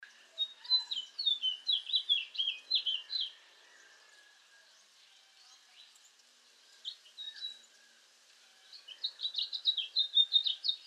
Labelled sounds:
House Finch (Haemorhous mexicanus)
- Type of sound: flight song, song
- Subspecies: sonoriensis
- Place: Alamos, Sonora, Mexico
- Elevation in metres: 300
- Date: 2018-05-14 13:01